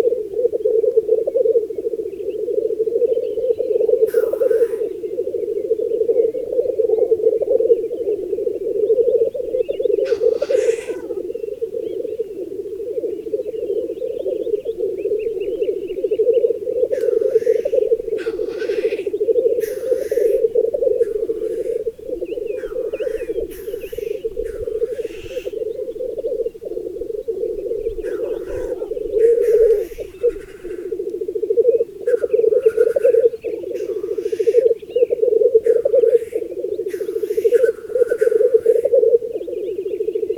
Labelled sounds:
Black Grouse (Lyrurus tetrix)
- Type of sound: song